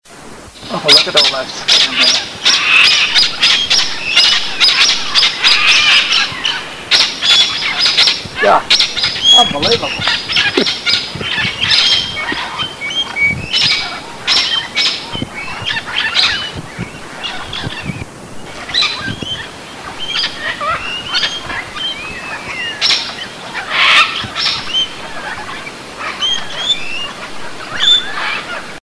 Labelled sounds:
Australian King Parrot (Alisterus scapularis)
- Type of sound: song
- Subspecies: scapularis
- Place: Colo River, Wollemi National Park, New South Wales, Australia
- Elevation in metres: 1000
- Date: 2007-07-30